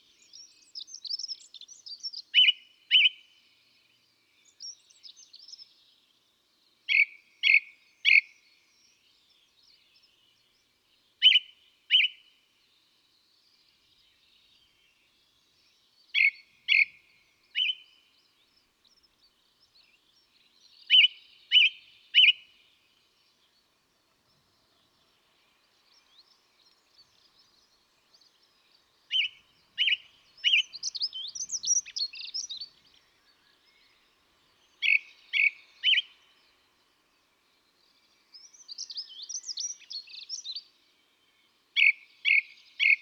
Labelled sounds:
Ring Ouzel (Turdus torquatus)
- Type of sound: song